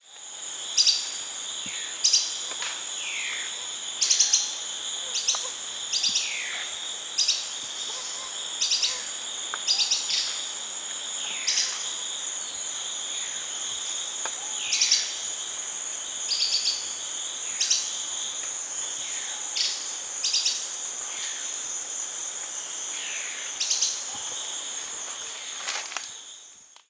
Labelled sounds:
White-chinned Woodcreeper (Dendrocincla merula)
- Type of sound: call
- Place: Roura, Montagne des Chevaux, French Guiana
- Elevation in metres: 110
- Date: 2020-05-14 17:30
- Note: "Classical" calls (compare to XC44124) given after the bird uttered what sounded like alarm calls. The call at 16s. is probably given by a 2nd bird; The ant-following flock literally vanished just after !